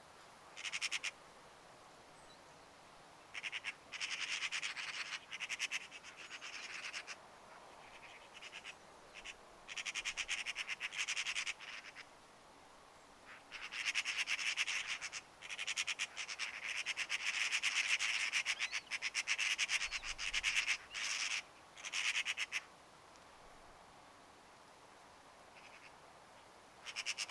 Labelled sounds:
Eurasian Magpie (Pica pica)
- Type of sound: call